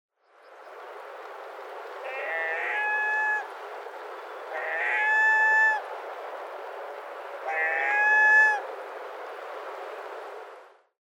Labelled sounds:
American Herring Gull (Larus smithsonianus)
- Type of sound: call
- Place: Marblehead, Massachusetts, United States
- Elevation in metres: 0
- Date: 2013-05-15 16:57
- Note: Bird was standing near my car hoping to be fed